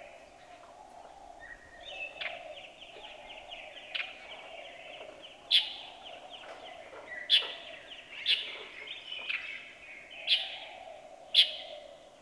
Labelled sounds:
Light-vented Bulbul (Pycnonotus sinensis)